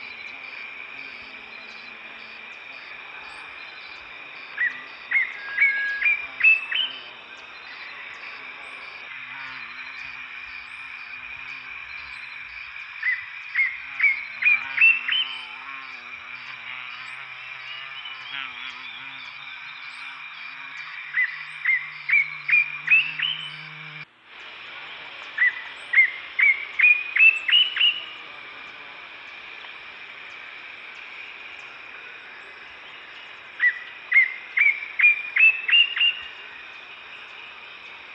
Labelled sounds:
Black Antbird (Cercomacroides serva)